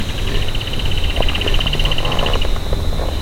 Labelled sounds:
Ringed Kingfisher (Megaceryle torquata)
- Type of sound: call
- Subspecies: torquata
- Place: La Laguna el Tabacal, La Vega, Cundinamarca, Colombia
- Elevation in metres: 1300
- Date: 2018-09-29 10:48